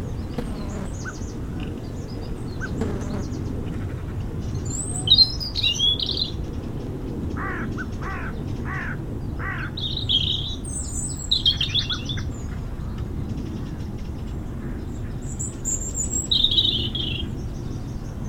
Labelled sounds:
European Robin (Erithacus rubecula)